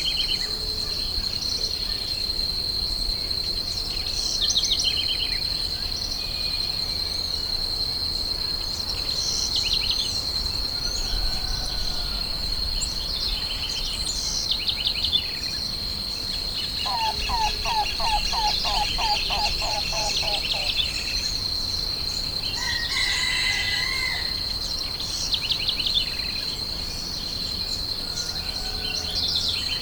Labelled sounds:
Dark-billed Cuckoo (Coccyzus melacoryphus)
- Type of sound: call